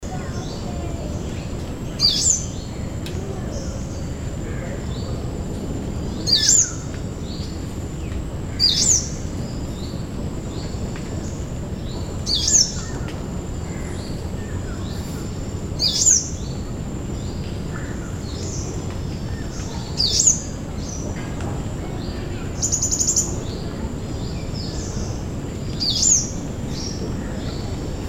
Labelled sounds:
Copper-throated Sunbird (Leptocoma calcostetha)
- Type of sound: song
- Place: Mangrove Boardwalk, Sungei Buloh Wetland Reserve, Singapore
- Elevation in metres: 10
- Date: 2018-10-14 14:00